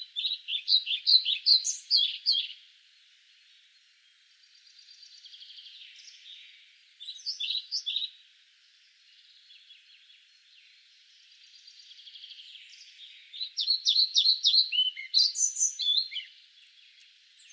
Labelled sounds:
European Pied Flycatcher (Ficedula hypoleuca)
- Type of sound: song